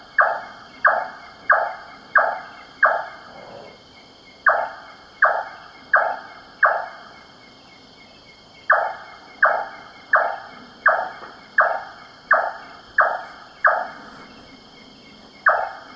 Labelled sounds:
Large-tailed Nightjar (Caprimulgus macrurus)
- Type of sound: song